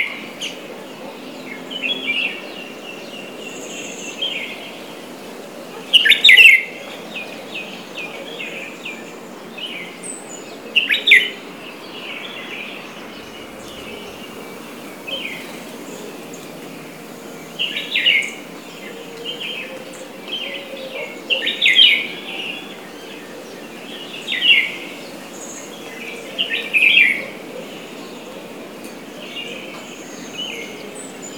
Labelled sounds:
Red-whiskered Bulbul (Pycnonotus jocosus)